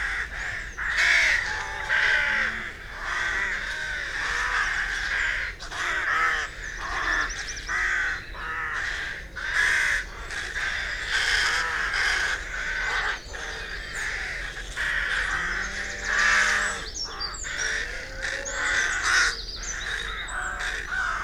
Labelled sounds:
Rook (Corvus frugilegus)